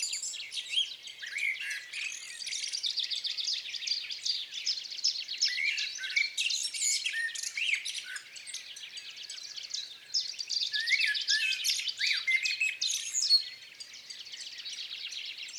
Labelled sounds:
Common Blackbird (Turdus merula)
- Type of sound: song